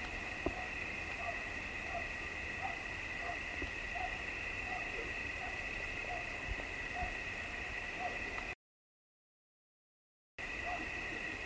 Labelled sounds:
Fea's Petrel (Pterodroma feae)